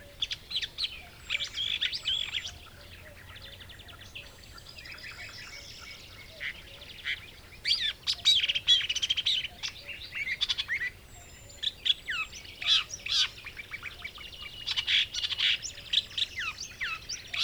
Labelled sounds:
Woodchat Shrike (Lanius senator)
- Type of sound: song